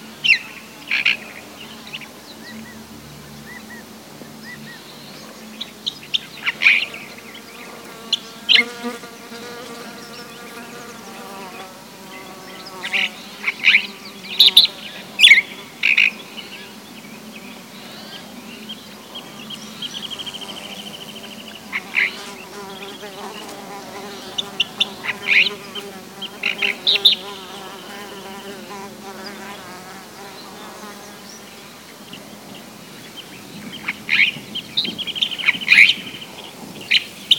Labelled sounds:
California Thrasher (Toxostoma redivivum)
- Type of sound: song